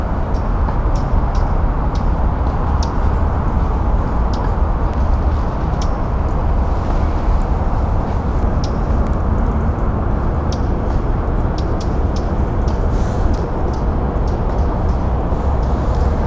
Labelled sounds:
Dusky Warbler (Phylloscopus fuscatus)
- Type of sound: call
- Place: Amsterdam, Amsterdam, Noord-Holland, Netherlands
- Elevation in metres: 10
- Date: 2018-12-28 07:30